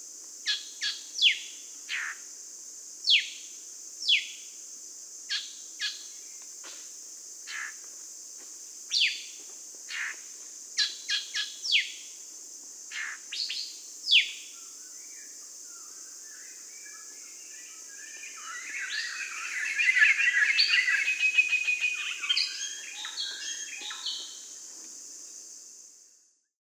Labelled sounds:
Andaman Drongo (Dicrurus andamanensis)
- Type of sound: call